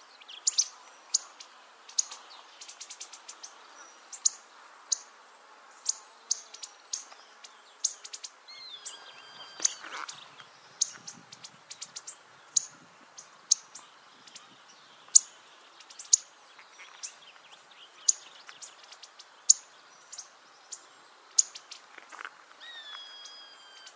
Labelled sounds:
Varied Bunting (Passerina versicolor)
- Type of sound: call, begging, calls
- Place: SW Patagonia, Arizona, United States
- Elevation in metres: 1185
- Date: 2011-08-26 07:42